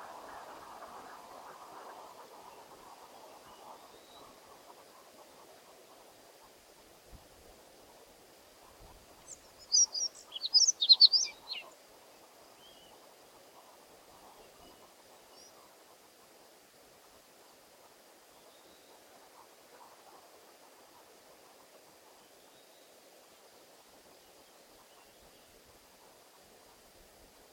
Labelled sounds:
Semicollared Flycatcher (Ficedula semitorquata)
- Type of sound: song